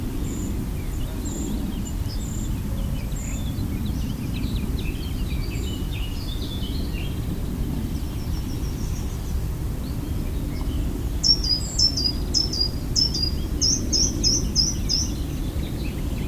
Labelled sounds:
Short-toed Treecreeper (Certhia brachydactyla)
- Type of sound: call, song
- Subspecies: brachydactyla
- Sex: male
- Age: juvenile
- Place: Les Champs Ronds, Péron, Ain, France
- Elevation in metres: 460
- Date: 2013-07-13 09:15
- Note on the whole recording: Calls by a family and a slightly unusual song (0:11) by a presumed adult